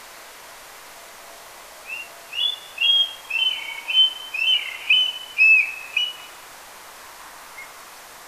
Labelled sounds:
Eurasian Stone-curlew (Burhinus oedicnemus)
- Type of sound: nocturnal flight call
- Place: La Roche-sur-Yon, Vendée, Pays de la Loire, France
- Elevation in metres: 60
- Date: 2021-04-01 21:28
- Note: SM4 ; Editing: Noise reduction Pre-Amp: 26 dB; Gain: 16 dB; High pass filter: 1kHz